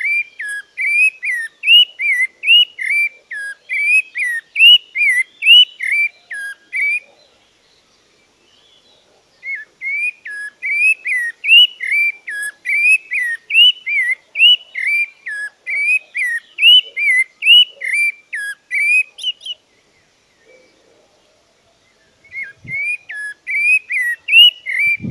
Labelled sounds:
Rufous-bellied Thrush (Turdus rufiventris)
- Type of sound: song